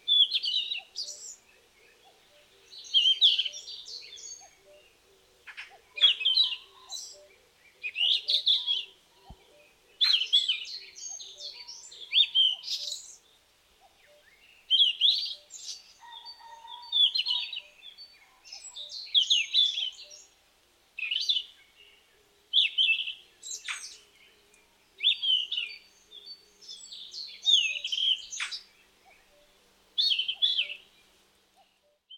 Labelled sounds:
Yellow-rumped Flycatcher (Ficedula zanthopygia)
- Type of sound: song